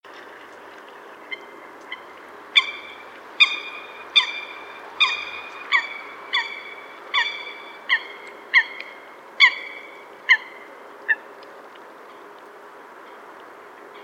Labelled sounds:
Eurasian Coot (Fulica atra)
- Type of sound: call
- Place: Geel, Antwerpen, Vlaanderen, Belgium
- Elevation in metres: 20
- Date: 2021-02-05 20:15